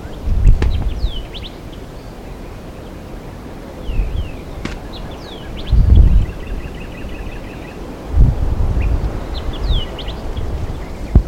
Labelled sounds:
White-eyed Vireo (Vireo griseus)
- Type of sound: song